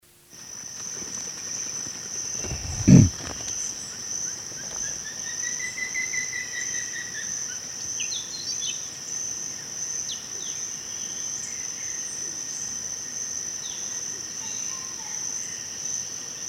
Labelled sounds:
Cocoa Woodcreeper (Xiphorhynchus susurrans)
- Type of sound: song
- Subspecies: nana
- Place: Magdalena: San Lorenzo ridge, Sierra Nevada de Santa Marta, Colombia
- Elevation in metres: 1200
- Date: 2007-02-23 17:10